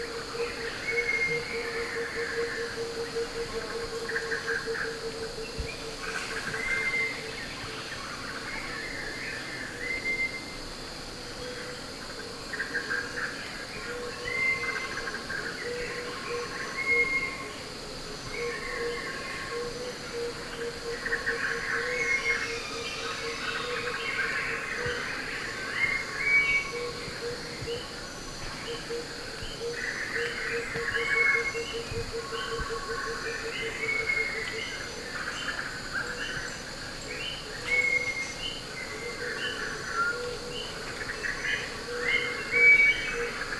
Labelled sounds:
Tanzanian Illadopsis (Illadopsis distans)
- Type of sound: call, song
- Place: Unguja Ukuu (western part of Jozani NP_rarely visited_includes birds from just outside the forest), Tanzania
- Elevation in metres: 40
- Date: 2021-02-01 06:51